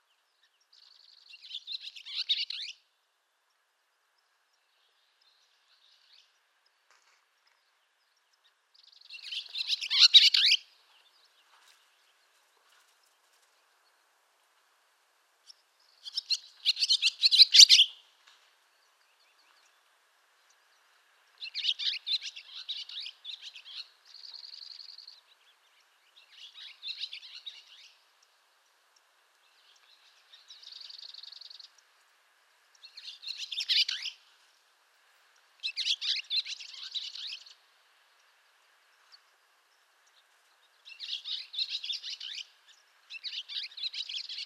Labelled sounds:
Barn Swallow (Hirundo rustica)
- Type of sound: song